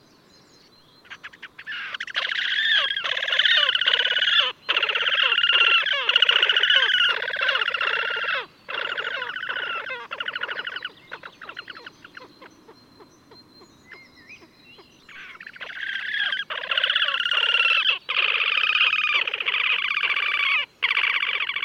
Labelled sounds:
Horned Grebe (Podiceps auritus)
- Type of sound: call